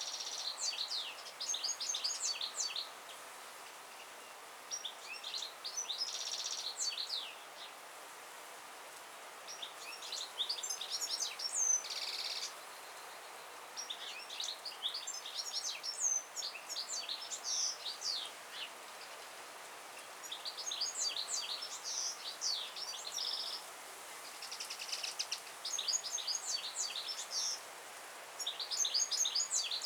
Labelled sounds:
European Goldfinch (Carduelis carduelis)